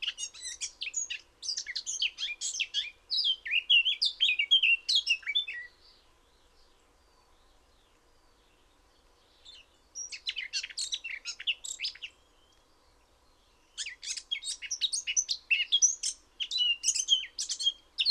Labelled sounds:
Eurasian Blackcap (Sylvia atricapilla)
- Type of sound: song